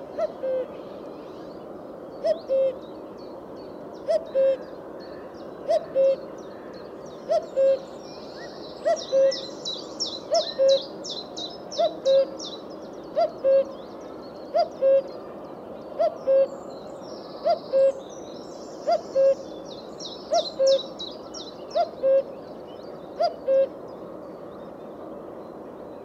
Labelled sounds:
Common Cuckoo (Cuculus canorus)
- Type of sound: song